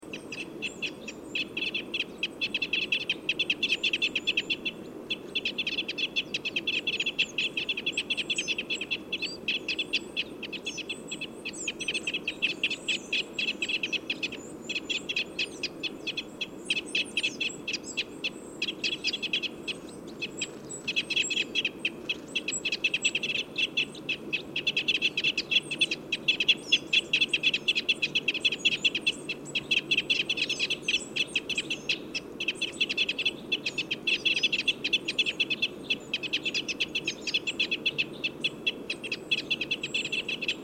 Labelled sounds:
Red Crossbill (Loxia curvirostra)
- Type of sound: call, song
- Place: Saint-Martin-d'Uriage, Isère, Auvergne-Rhône-Alpes, France
- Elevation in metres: 1000
- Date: 2018-12-30 08:30